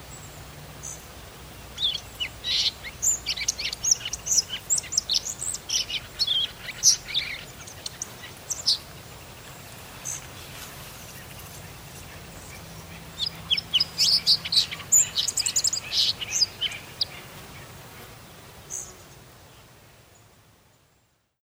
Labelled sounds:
Song Sparrow (Melospiza melodia)
- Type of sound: subsong